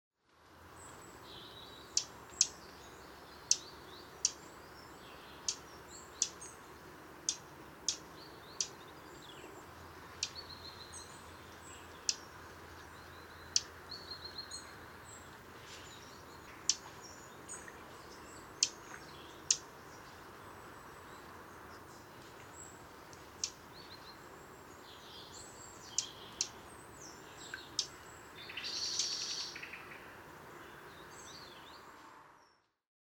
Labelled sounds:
Dusky Warbler (Phylloscopus fuscatus)
- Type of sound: call
- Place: Bredene, West-Vlaanderen, Vlaanderen, Belgium
- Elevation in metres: 0
- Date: 2020-11-11 08:00
- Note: Spontaneous calls at first light